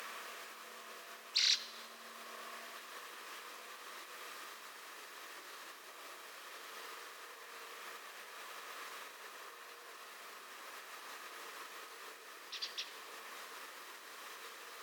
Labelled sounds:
Ring Ouzel (Turdus torquatus)
- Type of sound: nocturnal flight call
- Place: Plaça Vila VNG - Catalunya, Spain
- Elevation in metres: 15
- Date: 2021-10-16 03:40